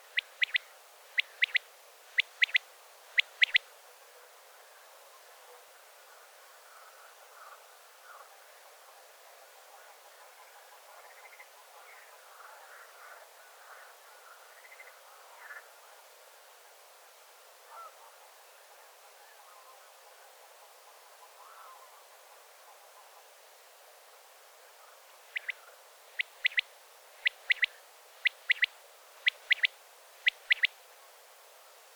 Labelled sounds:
Common Quail (Coturnix coturnix)
- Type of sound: song